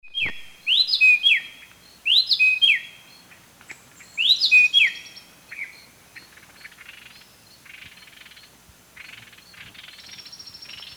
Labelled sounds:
White-breasted Wood Wren (Henicorhina leucosticta)
- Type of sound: song
- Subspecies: inornata
- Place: Esmeraldas: right bank Rio Santiago, above Estero Pote 7 km E Playa de Oro, Ecuador
- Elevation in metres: 330
- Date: 1999-10-21